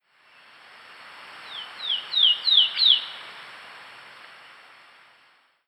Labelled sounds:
Great Iora (Aegithina lafresnayei)
- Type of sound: song
- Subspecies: innotata
- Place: Telecom Road, Wang Mai village, Chumphon, Thailand
- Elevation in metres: 380
- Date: 2018-10-21 12:37